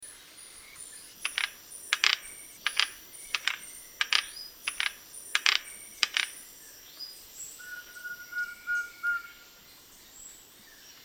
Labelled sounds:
Yellow-eared Toucanet (Selenidera spectabilis)
- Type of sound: song
- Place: Cerro Pirre, northwestern slope middle camp, Darien, Panama
- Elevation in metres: 600
- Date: 2013-03-19 14:30
- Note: song from a male bird in response to playback. While singing the bird rocked up and down on a branch in the subcanopy of tall primary forest on a steep slope